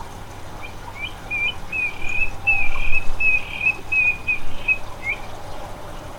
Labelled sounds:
Eurasian Stone-curlew (Burhinus oedicnemus)
- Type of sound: nocturnal flight call
- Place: Solothurn, Solothurn, Solothurn, Switzerland
- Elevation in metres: 440
- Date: 2020-04-07 05:00